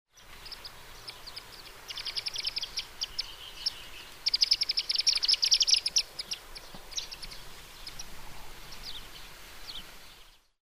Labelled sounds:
African Silverbill (Euodice cantans)
- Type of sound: call
- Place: Oman, Mudayy
- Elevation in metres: 550
- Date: 2023-01-24 09:30